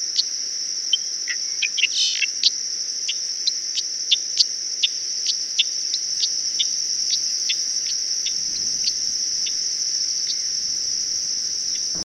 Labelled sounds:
Brown Songlark (Cincloramphus cruralis)
- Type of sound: song